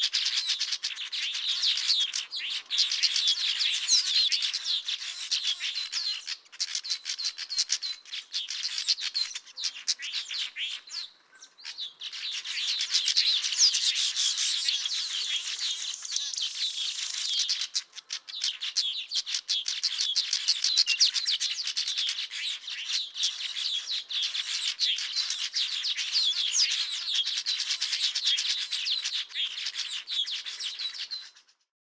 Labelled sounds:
Cape Weaver (Ploceus capensis)
- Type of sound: call